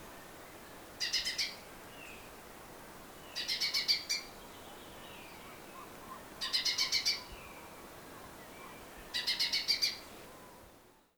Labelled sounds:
Common Chaffinch (Fringilla coelebs)
- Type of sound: call